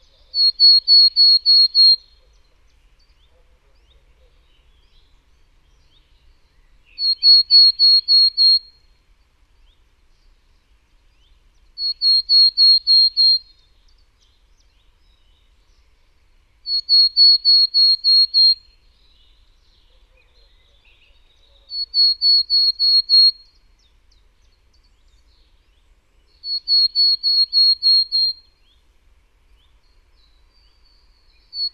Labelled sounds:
Willow Tit (Poecile montanus)
- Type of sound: song